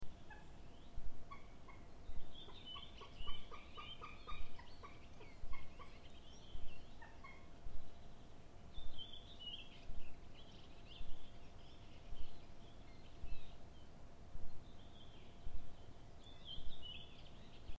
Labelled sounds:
Northern Goshawk (Accipiter gentilis)
- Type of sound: call
- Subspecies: gentilis
- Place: Straumsbukta, Norway
- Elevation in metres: 100
- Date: 2008-05-13 06:00
- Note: Male warning near nestsite